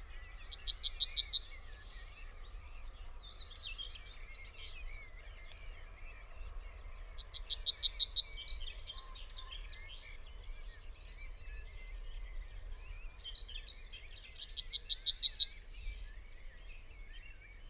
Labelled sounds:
Yellowhammer (Emberiza citrinella)
- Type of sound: song